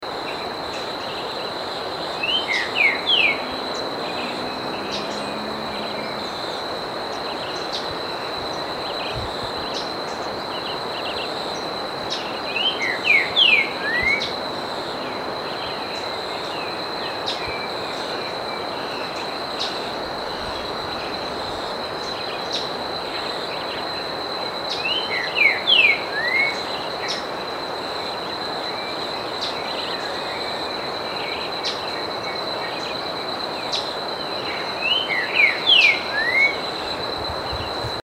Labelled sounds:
Green-winged Saltator (Saltator similis)
- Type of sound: song
- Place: Campos do Jordão, São Paulo, Brazil
- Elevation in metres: 1200
- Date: 2018-12-30 06:30